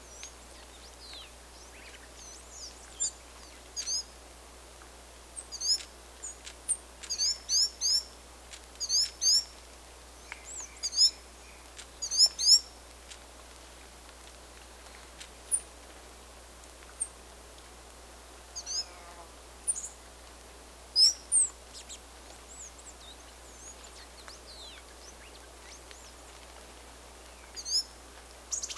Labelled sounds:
Black-chested Mountain Tanager (Cnemathraupis eximia)